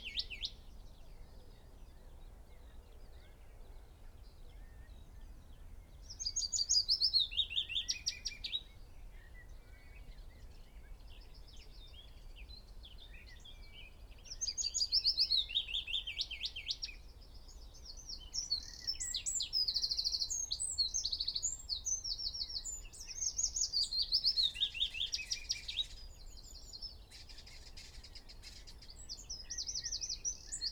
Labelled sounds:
Willow Warbler (Phylloscopus trochilus)
- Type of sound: song